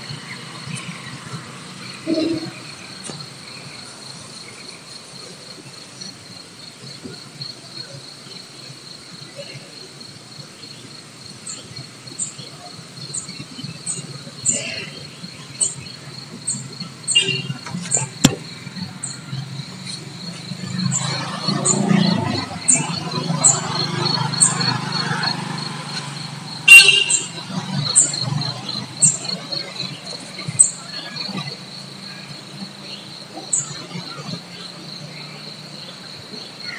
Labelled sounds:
Pale-billed Flowerpecker (Dicaeum erythrorhynchos)
- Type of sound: call
- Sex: male
- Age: adult
- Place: Payyavoor, Kannur, Kerala, India
- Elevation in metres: 80
- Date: 2024-02-16 14:30